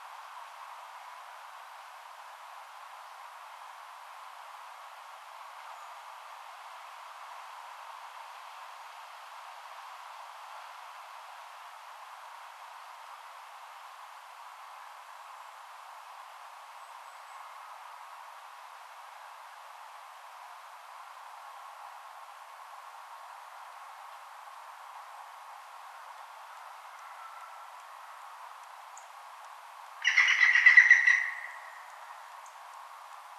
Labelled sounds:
European Green Woodpecker (Picus viridis)
- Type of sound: call